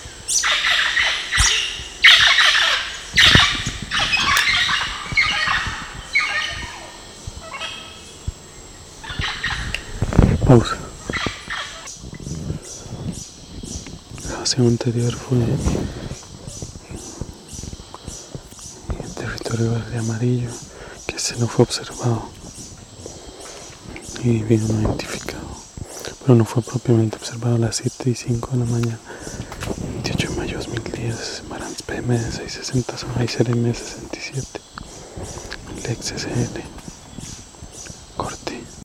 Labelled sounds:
Long-billed Hermit (Phaethornis longirostris)
- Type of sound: song